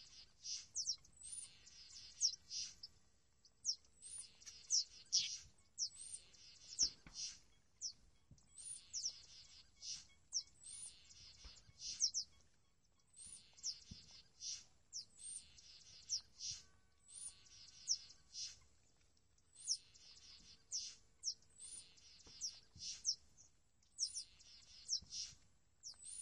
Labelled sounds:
Black-headed Weaver (Ploceus melanocephalus)